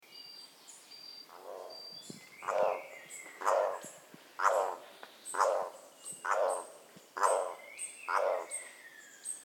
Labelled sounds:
Golden-collared Toucanet (Selenidera reinwardtii)
- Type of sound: song
- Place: Ridge about 40-50km from Atalaya by road., Peru
- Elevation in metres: 1100
- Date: 2013-09-26 06:32
- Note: Turning mic to sound. High-pass <250Hz, volume up